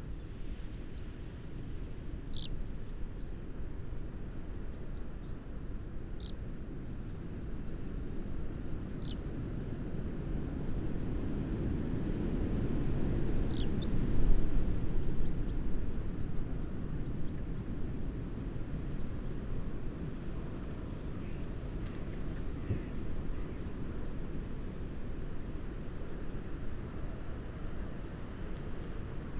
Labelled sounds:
Dunnock (Prunella modularis)
- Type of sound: song